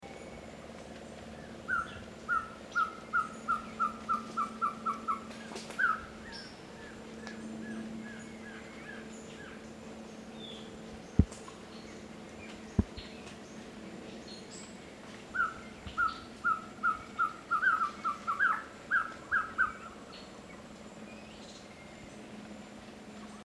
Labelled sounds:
Blackish-grey Antshrike (Thamnophilus nigrocinereus)
- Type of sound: song
- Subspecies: cinereoniger
- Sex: female, male
- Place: Anavilhanas, Amazonas, Brazil
- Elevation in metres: 30
- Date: 2018-10-13 07:00